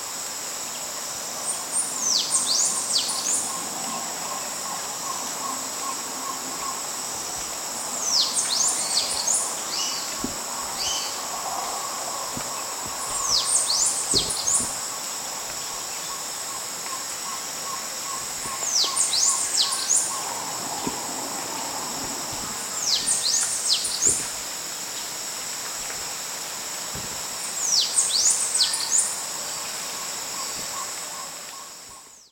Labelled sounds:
Bananaquit (Coereba flaveola)
- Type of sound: song